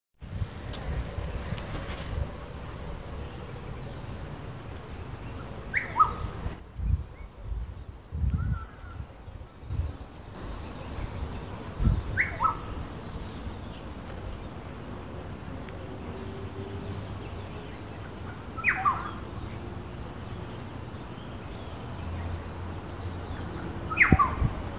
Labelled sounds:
Black-headed Oriole (Oriolus larvatus)
- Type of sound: call
- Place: Durban Metro (near Gillitts), Durban Metro, KwaZulu-Natal, South Africa
- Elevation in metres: 600
- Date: 2019-04-11 07:30
- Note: Morning call from one of our residents. Perched high in a Trema orientalis (Pigeon Wood)